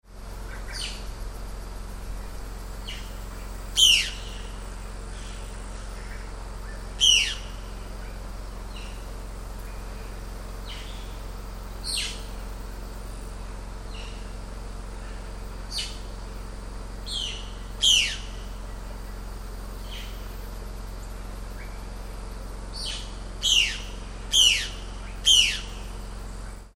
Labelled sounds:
Violaceous Jay (Cyanocorax violaceus)
- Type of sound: call
- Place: Sachavacayoc Lodge, Tambopata, Peru
- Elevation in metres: 200
- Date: 2014-10-30 16:00
- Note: with subcalls